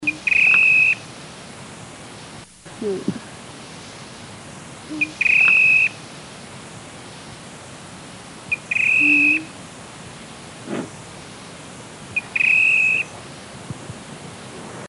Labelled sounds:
Chachapoya Antpitta (Grallaria gravesi)
- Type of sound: song
- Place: Huánuco: Bosque Unchog, Peru
- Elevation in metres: 3500
- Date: 1983-11-17